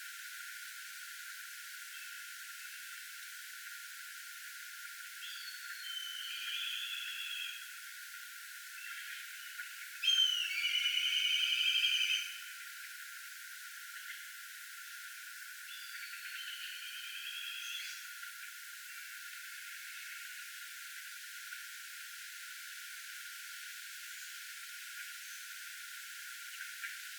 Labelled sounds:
Black Kite (Milvus migrans)
- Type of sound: call